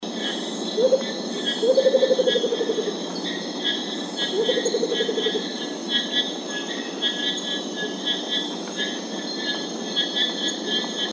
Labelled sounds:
Amazonian Motmot (Momotus momota)
- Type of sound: call, song
- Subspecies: microstephanus
- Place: Yarina Lodge, Rio Napo, Orellana, Ecuador
- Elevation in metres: 250
- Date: 2002-03-29 05:45
- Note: Amazonian Motmot